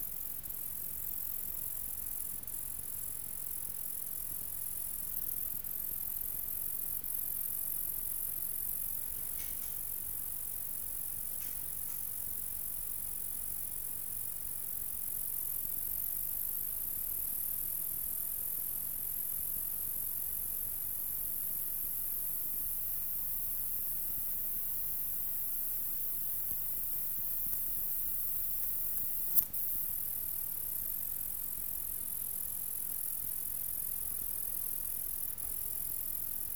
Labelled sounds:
Large Saw-tailed Bush-cricket (Polysarcus denticauda)